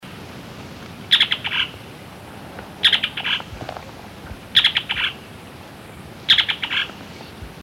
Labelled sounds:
Zimmer's Tapaculo (Scytalopus zimmeri)
- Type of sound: song
- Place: Chuquisaca: Portillo, Bolivia
- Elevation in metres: 2600
- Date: 1995-04-03
- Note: Ref.: NK CXIA 86-107. In tall Podocarpus forest